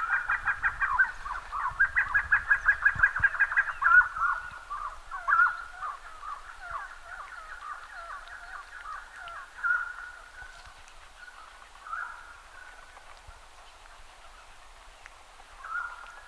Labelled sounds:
Mountain Quail (Oreortyx pictus)